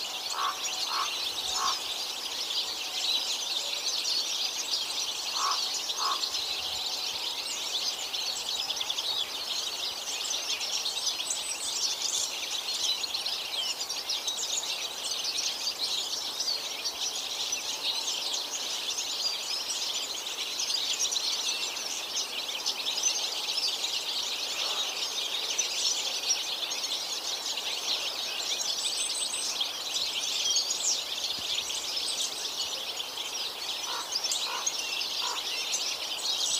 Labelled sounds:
European Goldfinch (Carduelis carduelis)
- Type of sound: call